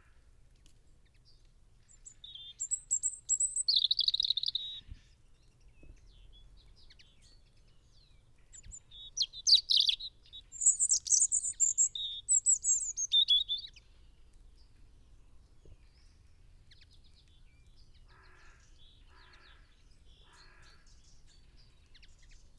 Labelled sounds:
European Robin (Erithacus rubecula)
- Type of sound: song